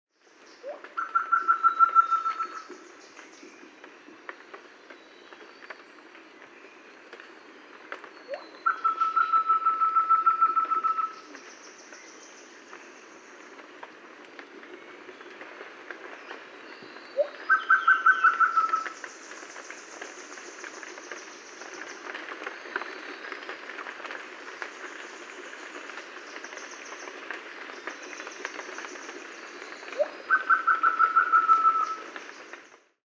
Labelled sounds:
Black Laughingthrush (Melanocichla lugubris)